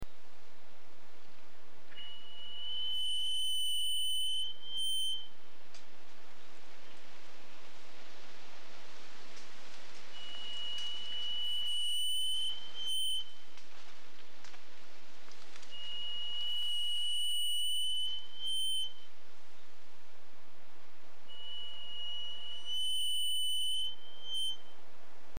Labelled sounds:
Black-and-gold Cotinga (Lipaugus ater)
- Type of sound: song
- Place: Serra dos Órgãos National Park - RJ, Brazil
- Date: 2006-07-08 11:55